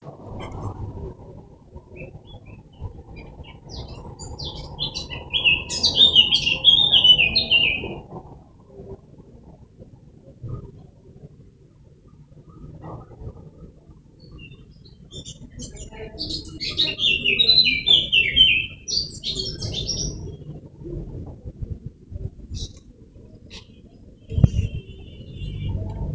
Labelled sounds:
Eurasian Blackcap (Sylvia atricapilla)
- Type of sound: song
- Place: Woluwe-Saint-Pierre, Bruxelles, Belgium
- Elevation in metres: 50
- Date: 2020-05-27 18:30